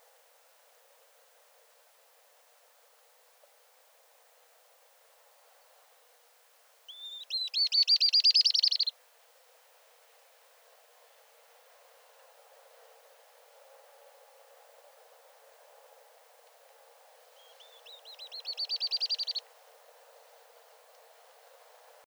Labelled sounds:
Itatiaia Spinetail (Asthenes moreirae)
- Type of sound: song